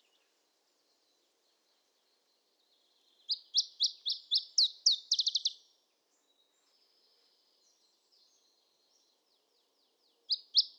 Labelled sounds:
Iberian Chiffchaff (Phylloscopus ibericus)
- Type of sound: song